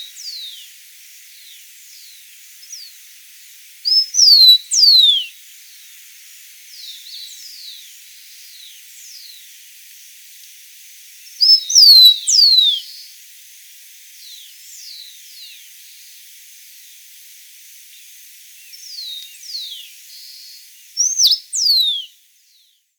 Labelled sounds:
Rufous-collared Sparrow (Zonotrichia capensis)
- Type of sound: song